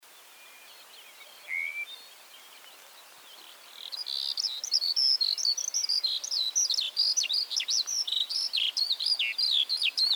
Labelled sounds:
Dupont's Lark (Chersophilus duponti)
- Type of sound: song
- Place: Páramos del Duratón (near Burgomillodo), Segovia, Castilla y León, Spain
- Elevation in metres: 1000
- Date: 2022-03-29 09:23